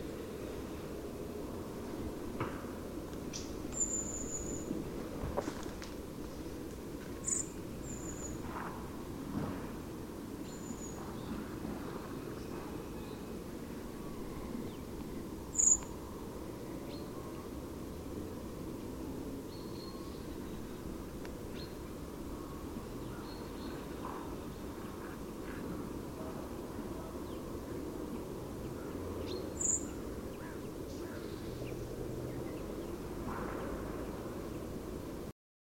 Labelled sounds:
Great Tit (Parus major)
- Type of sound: call